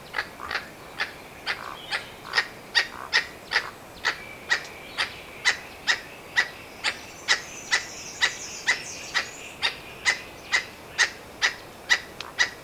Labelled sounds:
White-throated Toucanet (Aulacorhynchus albivitta)